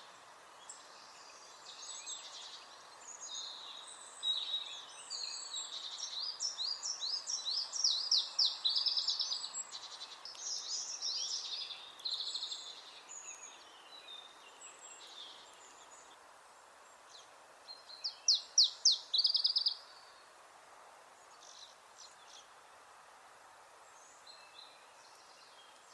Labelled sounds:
Iberian Chiffchaff (Phylloscopus ibericus)
- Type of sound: song